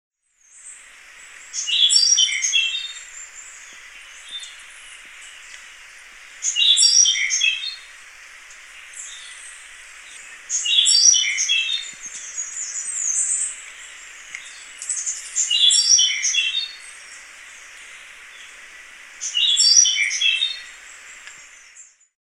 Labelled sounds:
Orange-billed Nightingale-Thrush (Catharus aurantiirostris)
- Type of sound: song
- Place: Yacambu NP, Lara, Venezuela
- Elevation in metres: 1300
- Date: 1996-07-04 12:00
- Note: ID certainty 100%. (Archiv. tape 45 side B track 19 seq. A)